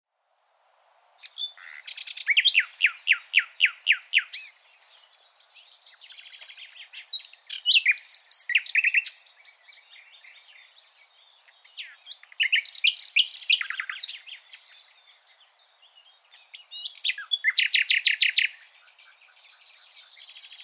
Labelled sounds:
Common Nightingale (Luscinia megarhynchos)
- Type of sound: song
- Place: K85-Fp10, Meijendel, Wassenaar, ZH, Netherlands
- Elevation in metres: 4
- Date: 2014-04-18 06:15